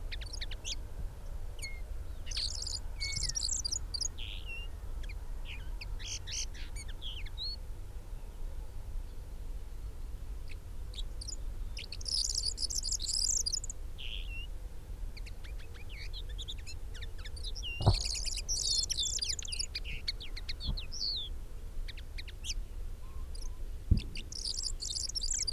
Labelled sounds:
Corn Bunting (Emberiza calandra)
- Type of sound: song